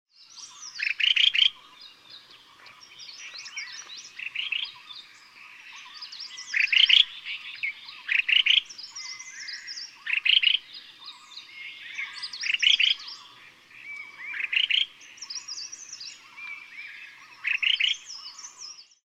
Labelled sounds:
Crested Finchbill (Spizixos canifrons)
- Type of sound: call
- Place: Shilong - Cherrapunjee rd, Meghalaya, India
- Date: 2018-03-28 06:00